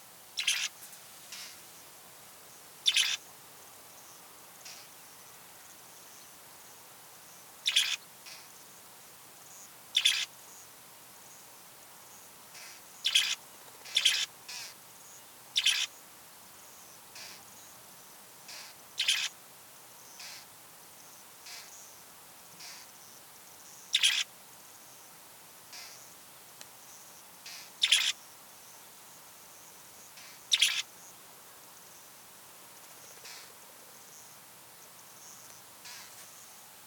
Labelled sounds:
Long-tailed Fiscal (Lanius cabanisi)
- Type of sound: song
- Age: adult
- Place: Nairobi National Park, Nairobi County, Kenya
- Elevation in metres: 1600
- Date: 2023-11-30 15:12
- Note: Small group on whistling thorn in open savannah. Recording amplified and high pass filter applied using Audacity